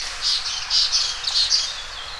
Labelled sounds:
Sulphury Flycatcher (Tyrannopsis sulphurea)
- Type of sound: call
- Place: Rio Uracoa Moriche palm grove, Monagas, Venezuela
- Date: 2003-08-04 16:00
- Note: ID certainty 100%. (Archiv. tape 176 side A track 2 seq. B)